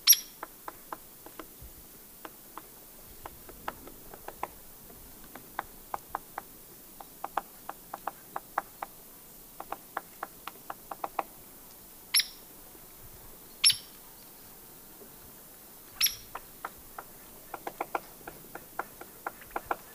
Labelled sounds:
Hairy Woodpecker (Leuconotopicus villosus)
- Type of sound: call